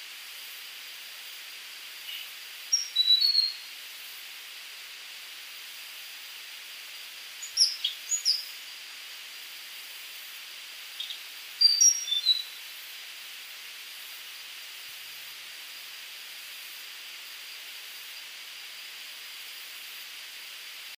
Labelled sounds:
Bornean Blue Flycatcher (Cyornis superbus)
- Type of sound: song
- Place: Poring Hot Springs, Sabah, Borneo, Malaysia
- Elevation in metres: 460
- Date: 2008-07-01
- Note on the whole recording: ID not 100% sure